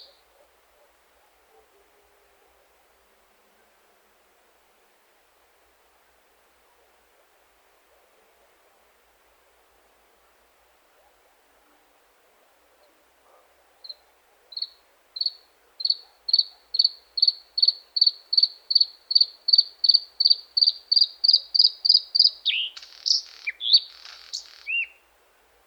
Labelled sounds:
Bluethroat (Luscinia svecica)
- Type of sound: song